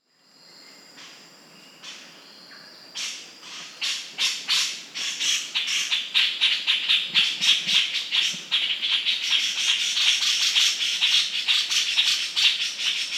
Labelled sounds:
Puff-throated Bulbul (Alophoixus pallidus)
- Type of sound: call
- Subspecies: henrici
- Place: Phu Khieo Wildlife Sanctuary, Thailand
- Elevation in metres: 850
- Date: 2017-12-06 09:00